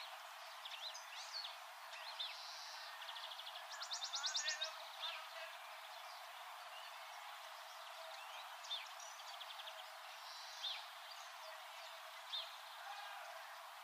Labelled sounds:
Western Bonelli's Warbler (Phylloscopus bonelli)